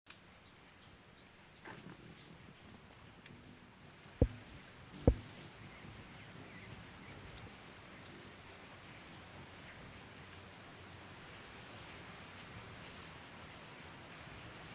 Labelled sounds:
Lesser Violetear (Colibri cyanotus)
- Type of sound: song
- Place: Fusagasuga, Vereda San Miguel, cerca al nacimiento del rio Chocho, Colombia
- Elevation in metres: 2510
- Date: 2006-12-12 12:00